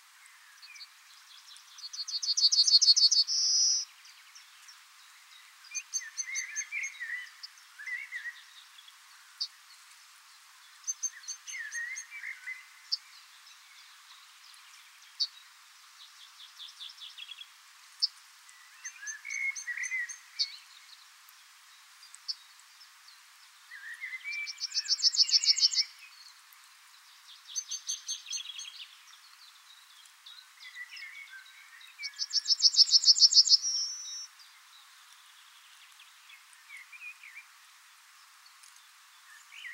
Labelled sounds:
Yellowhammer (Emberiza citrinella)
- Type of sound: song